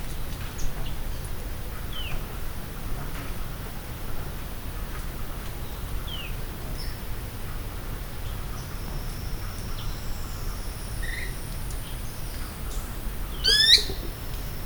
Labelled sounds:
Brownish Twistwing (Cnipodectes subbrunneus)
- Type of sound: song